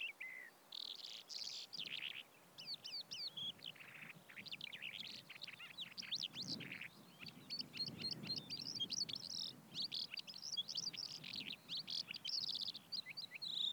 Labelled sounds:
Calandra Lark (Melanocorypha calandra)
- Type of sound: song